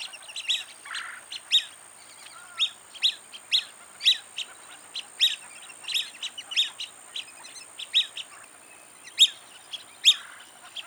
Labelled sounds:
Black-bellied Whistling Duck (Dendrocygna autumnalis)
- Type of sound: call